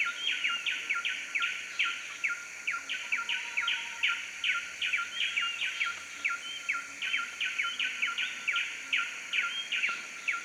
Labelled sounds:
Pin-striped Tit-Babbler (Mixornis gularis)
- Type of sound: song